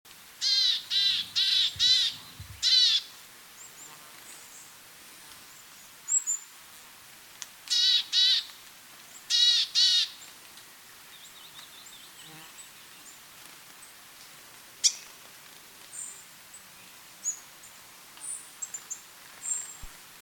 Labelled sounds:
Willow Tit (Poecile montanus)
- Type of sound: call
- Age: juvenile
- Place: Varpaisjärvi, Northern Savonia, Finland
- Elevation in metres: 130
- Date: 2007-07-13